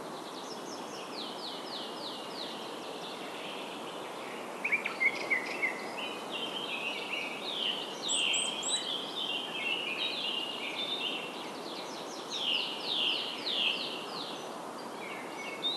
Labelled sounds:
Song Thrush (Turdus philomelos)
- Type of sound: song